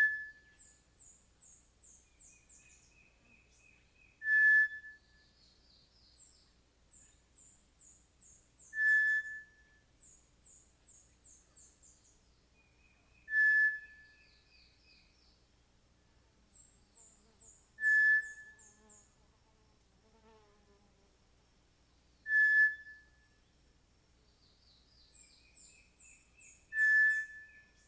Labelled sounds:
Cinereous Tinamou (Crypturellus cinereus)
- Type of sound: song